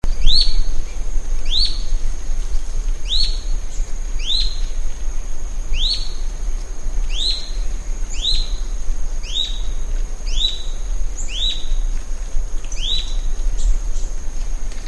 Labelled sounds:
Olivaceous Woodcreeper (Sittasomus griseicapillus)
- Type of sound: song
- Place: Estação Ecológica Mata Preta, Abelardo Luz, Santa Catarina, Brazil
- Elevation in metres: 950
- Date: 2014-02-03 07:30